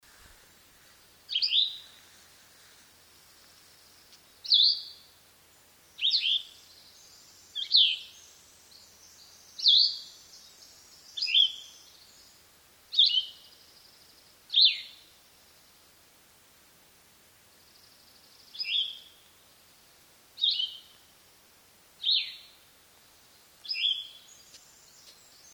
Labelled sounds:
Cassin's Vireo (Vireo cassinii)
- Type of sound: song
- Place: Newton Heights, Victoria, British Columbia, Canada
- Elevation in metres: 110
- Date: 2018-05-06 07:00